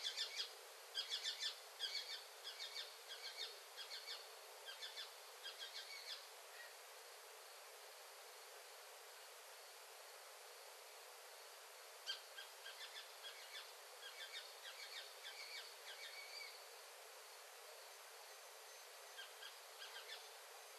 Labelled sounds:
Little Owl (Athene noctua)
- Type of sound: call